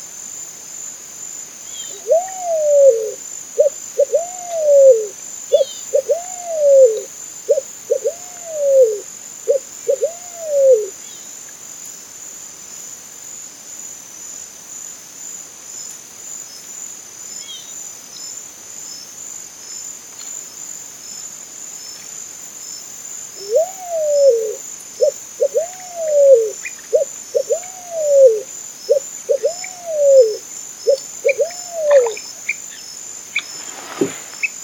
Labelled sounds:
Pale-vented Pigeon (Patagioenas cayennensis)
- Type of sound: song
- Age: adult
- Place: Santa Rita do Novo Destino, Goiás, Chácara Jayrson, Brazil
- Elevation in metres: 500
- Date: 2020-06-22 16:47